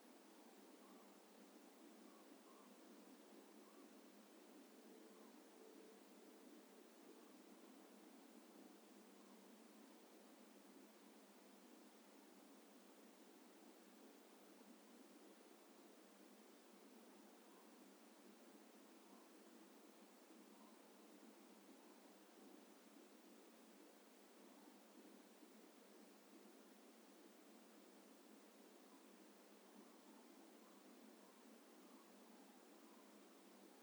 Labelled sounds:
Common Crane (Grus grus)
- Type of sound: flight call
- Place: Bobingen / Schwettinger -in Bayern, Germany
- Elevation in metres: 516
- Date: 2020-11-22